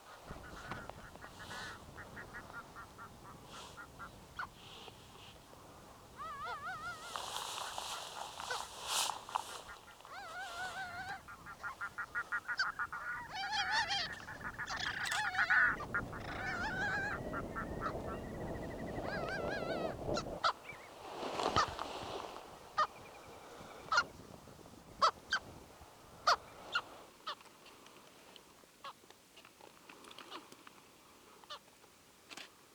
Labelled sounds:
Parasitic Jaeger (Stercorarius parasiticus)